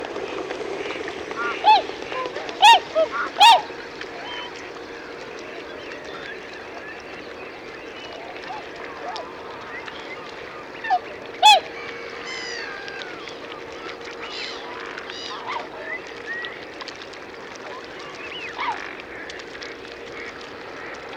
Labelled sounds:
Tundra Swan (Cygnus columbianus)
- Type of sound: call
- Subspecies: bewickii
- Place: Arrondissement de Bar-sur-Aube (near Radonvilliers), Aube, Grand Est, France
- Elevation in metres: 140
- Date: 2022-01-01 08:00